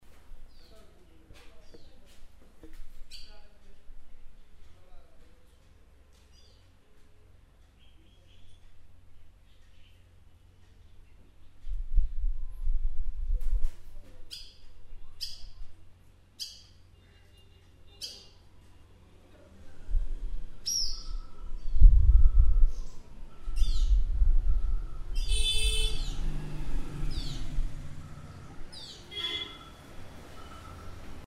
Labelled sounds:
Hill Swallow (Hirundo domicola)
- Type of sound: call
- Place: Dindigul, Tamil Nadu, India
- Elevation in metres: 2000
- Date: 2017-12-26 09:00
- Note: the bird is sitting wire in a side of shop mostly try to find some good space for nesting